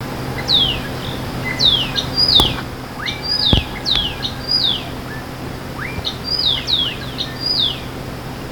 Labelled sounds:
Melodious Blackbird (Dives dives)
- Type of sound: song
- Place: Quintana Roo, Coba Ruins, Mexico
- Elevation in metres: 20
- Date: 1989-02-20